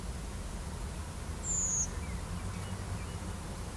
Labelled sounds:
Redwing (Turdus iliacus)
- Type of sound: nocturnal flight call
- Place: Vienna (near Wien), Wien, Wien, Austria
- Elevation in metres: 200
- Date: 2024-03-21 04:44